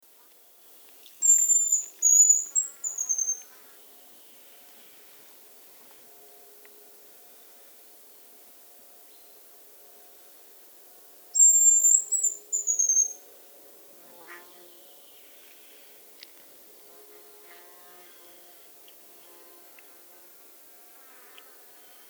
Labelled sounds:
Hazel Grouse (Tetrastes bonasia)
- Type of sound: song
- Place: Rotlia Stange, County of Hedmark, Norway
- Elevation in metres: 150
- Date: 2017-05-04 13:45